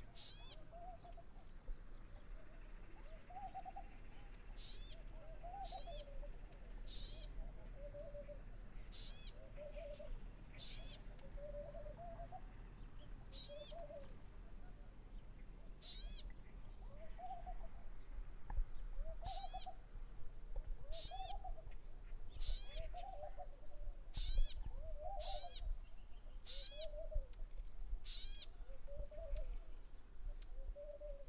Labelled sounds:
Nile Valley Sunbird (Hedydipna metallica)
- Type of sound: call